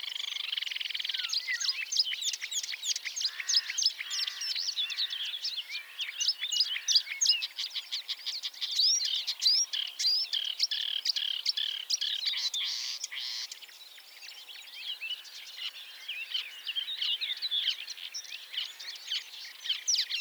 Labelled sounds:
Marsh Warbler (Acrocephalus palustris)